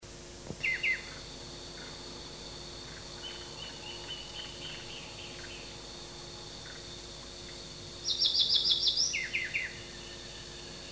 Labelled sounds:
White-breasted Wood Wren (Henicorhina leucosticta)
- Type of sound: duet, song
- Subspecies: hauxwelli
- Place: Peru Huánuco: oilbird cave, Tingo Maria NP, Peru
- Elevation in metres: 670
- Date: 1983-08-10